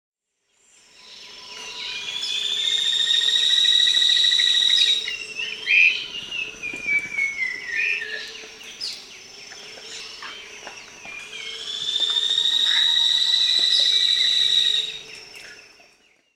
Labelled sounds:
Buff-necked Woodpecker (Meiglyptes tukki)
- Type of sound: song
- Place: near Borneo Rainforest Lodge, Danum Valley, Sabah, Malaysia
- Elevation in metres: 180
- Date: 2015-07-22 09:00